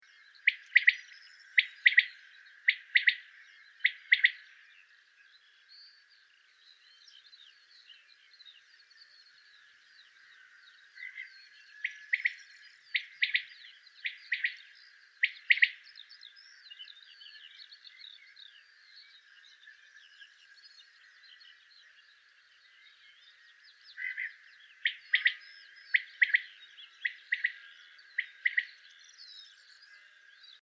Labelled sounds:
Common Quail (Coturnix coturnix)
- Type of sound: song
- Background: Grauwe Gors)
- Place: Eliksem, Brabant, Belgium
- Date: 2007-05-26 09:55